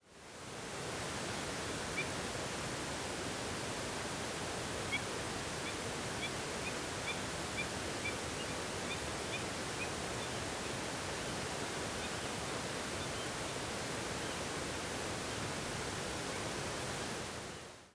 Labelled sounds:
Pied Avocet (Recurvirostra avosetta)
- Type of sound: call
- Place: Castro Marim, Castro Marim, Faro, Portugal
- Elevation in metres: 30
- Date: 2021-03-04 03:12